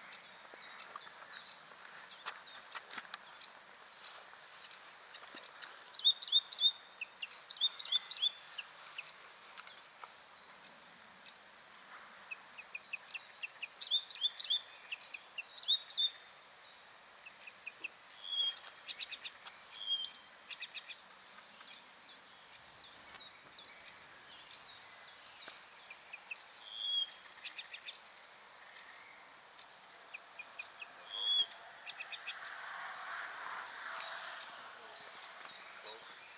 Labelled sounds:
Blyth's Reed Warbler (Acrocephalus dumetorum)
- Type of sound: song